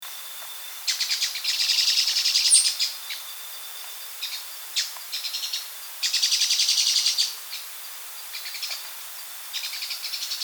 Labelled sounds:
Greenish Tyrannulet (Phyllomyias virescens)
- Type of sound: song
- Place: Parque Estadual Lago Azul. Campo Mourão, Paraná., Brazil
- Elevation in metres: 630
- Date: 2012-01-29 17:20